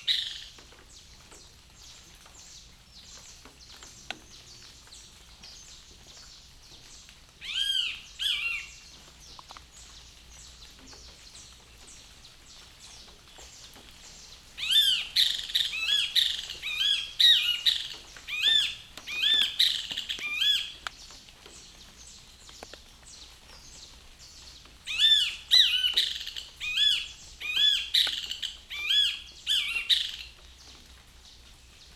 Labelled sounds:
Great Kiskadee (Pitangus sulphuratus)
- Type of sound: song